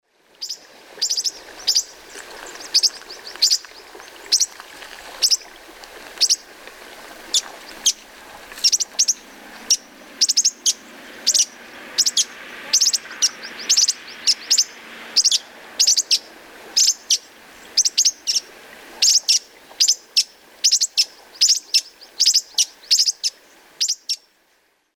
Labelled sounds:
Pacific Parrotlet (Forpus coelestis)
- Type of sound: call
- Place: Loja: 2 km SW Catamayo (La Toma), Ecuador
- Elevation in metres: 1530
- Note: Moore et al. 2013: Bird Sounds of Ecuador DVD 4 perched birds